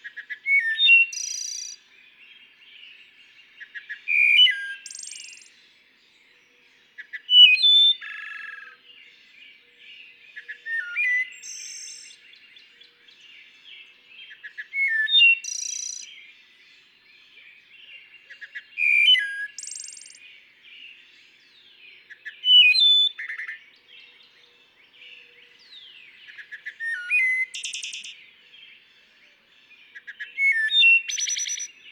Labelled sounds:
Wood Thrush (Hylocichla mustelina)
- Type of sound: dawn song